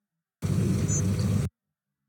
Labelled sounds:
Spotted Flycatcher (Muscicapa striata)
- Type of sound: nocturnal flight call
- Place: Great Britain (near Southampton), Southampton, England, United Kingdom
- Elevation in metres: 50
- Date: 2021-08-22 23:00
- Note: Recorded overnight in urban area. No filtering used